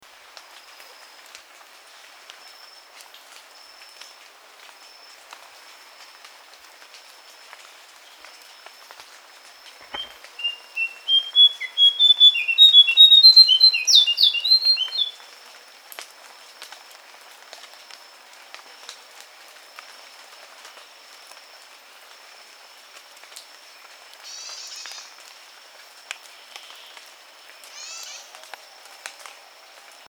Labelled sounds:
Lesser Shortwing (Brachypteryx leucophris)
- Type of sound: song
- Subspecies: leucophris
- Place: Gunung Rinjani, above Senaru, Lombok, West Nusa Tenggara, Indonesia
- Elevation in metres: 650
- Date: 2012-11-13 13:14
- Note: Single song phrase. This is a common species on the mountain